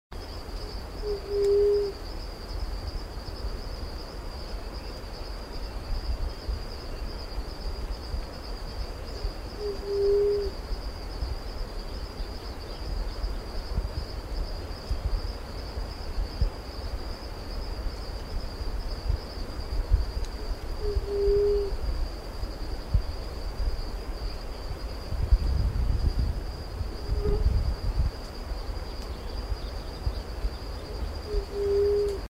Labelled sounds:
White-tipped Dove (Leptotila verreauxi)
- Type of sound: song
- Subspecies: angelica
- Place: Barranca de Huentitán, Guadalajara, Jalisco, Mexico
- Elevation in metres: 1400
- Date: 2015-08-04 10:30